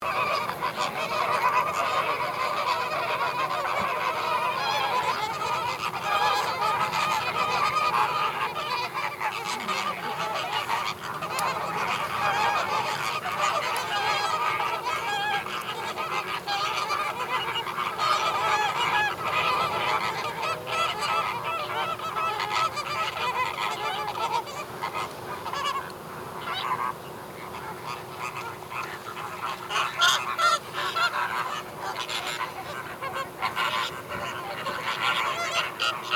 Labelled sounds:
American Flamingo (Phoenicopterus ruber)
- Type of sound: call
- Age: adult
- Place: Las Coloradas, Río Lagartos Municipality, Yucatán, Mexico
- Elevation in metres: 0
- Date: 2023-03-22 11:00
- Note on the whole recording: about 40m away in salt flats, a group of 40-50 birds